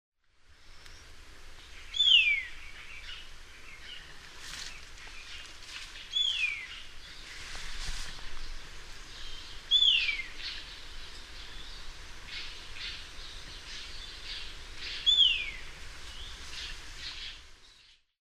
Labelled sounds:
African Cuckoo-Hawk (Aviceda cuculoides)